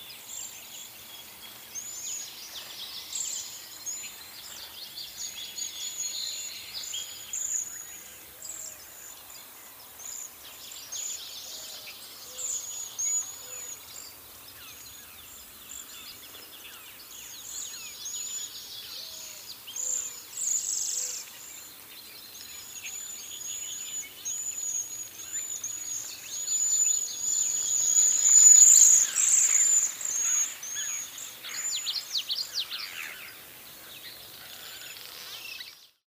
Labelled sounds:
Cedar Waxwing (Bombycilla cedrorum)